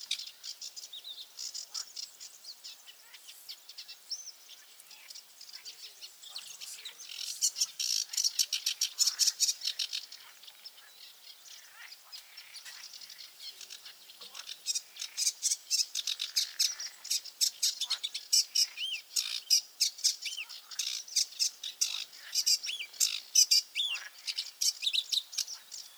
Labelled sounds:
Sedge Warbler (Acrocephalus schoenobaenus)
- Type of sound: song